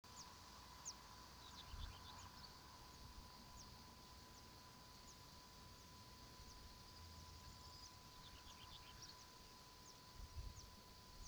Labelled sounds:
Common Whitethroat (Curruca communis)
- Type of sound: call
- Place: Petriano, Provincia di Pesaro e Urbino, Marche, Italy
- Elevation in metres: 190
- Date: 2017-05-28 18:00
- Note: in the country. At second 2 and 8. There is also a Cisticola juncidis